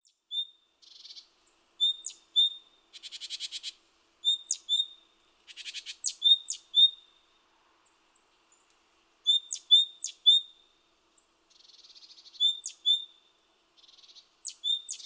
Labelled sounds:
Great Tit (Parus major)
- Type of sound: call
- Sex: male
- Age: adult
- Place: La Moraña (near Arévalo), Ávila, Castilla y León, Spain
- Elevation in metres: 800
- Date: 2021-02-05 14:00
- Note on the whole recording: Bird perched on a tree. Habitat: riverbank near of Arevalo city